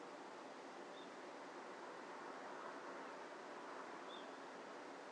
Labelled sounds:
Little Ringed Plover (Charadrius dubius)
- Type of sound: nocturnal flight call
- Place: Lokeren, Oost-Vlaanderen, Vlaanderen, Belgium
- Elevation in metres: 10
- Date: 2020-05-03 01:25